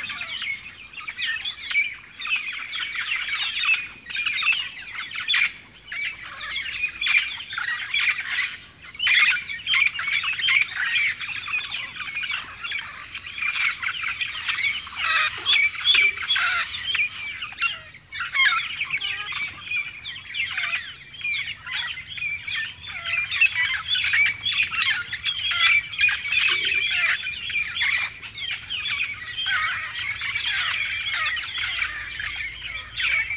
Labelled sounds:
Red-lored Amazon (Amazona autumnalis)
- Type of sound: call